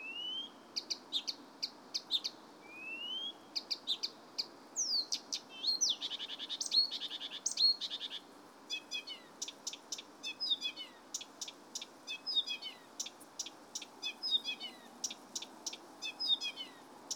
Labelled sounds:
Blyth's Reed Warbler (Acrocephalus dumetorum)
- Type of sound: song